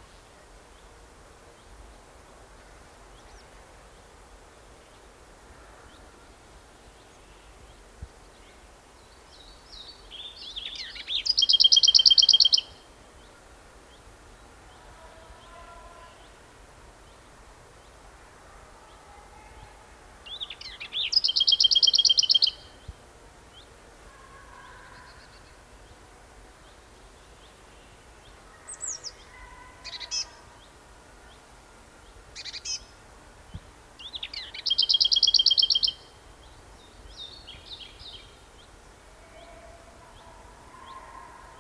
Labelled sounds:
Lesser Whitethroat (Curruca curruca)
- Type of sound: song